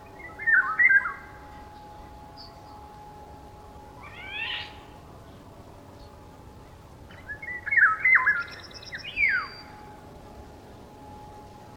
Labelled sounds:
Eurasian Golden Oriole (Oriolus oriolus)